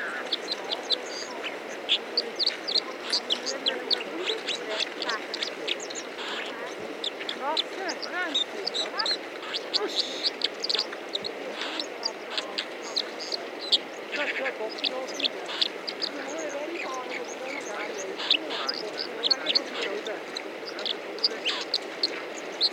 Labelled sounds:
White-throated Dipper (Cinclus cinclus)
- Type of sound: song